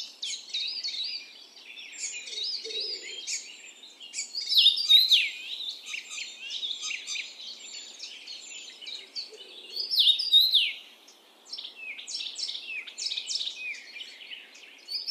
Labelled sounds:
Common Rosefinch (Carpodacus erythrinus)
- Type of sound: song